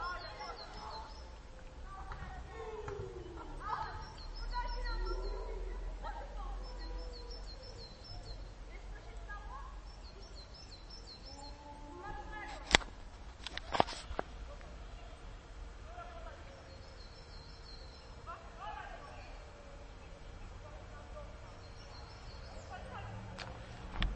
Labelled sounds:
Coal Tit (Periparus ater)
- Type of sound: song